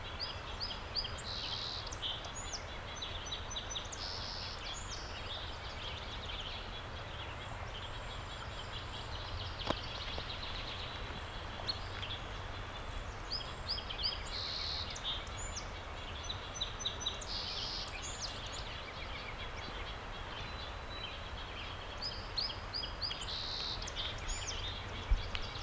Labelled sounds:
Red-breasted Nuthatch (Sitta canadensis)
- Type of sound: call